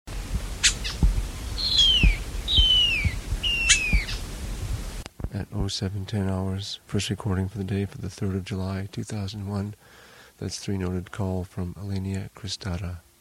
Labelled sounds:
Plain-crested Elaenia (Elaenia cristata)
- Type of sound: call
- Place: ca 10km west of Sitio Grande, Bahia, Brazil
- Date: 2001-07-03 7:10